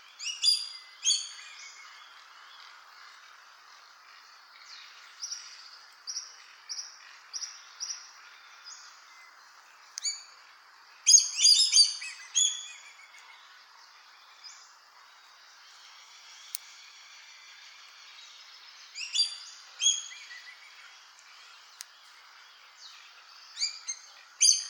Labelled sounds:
Common Black Hawk (Buteogallus anthracinus)
- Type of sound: song